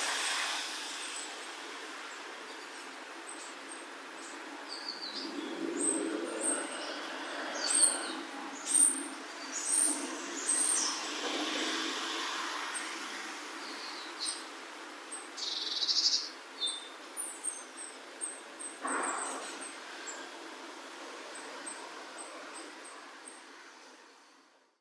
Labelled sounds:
Great Tit (Parus major)